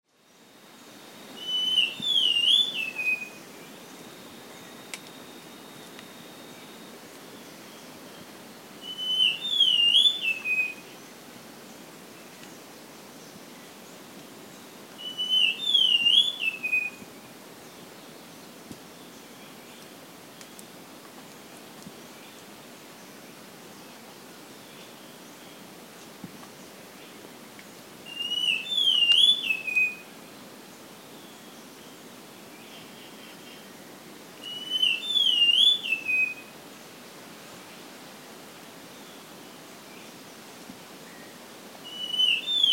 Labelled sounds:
Foothill Schiffornis (Schiffornis aenea)
- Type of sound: song
- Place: Río Blanco (Parte Media), Cordillera del Cóndor, Ecuador
- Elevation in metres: 1800
- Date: 2017-09-06 06:00